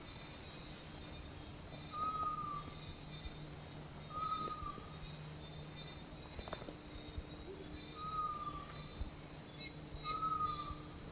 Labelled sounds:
Tawny-faced Quail (Rhynchortyx cinctus)
- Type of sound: song